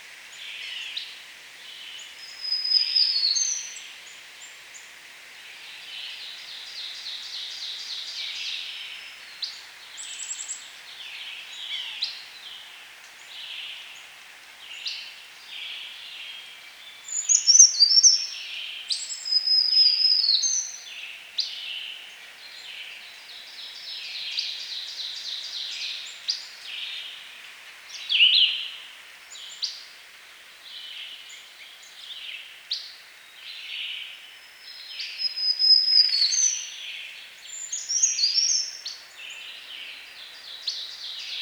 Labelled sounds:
Brown Creeper (Certhia americana)
- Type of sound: song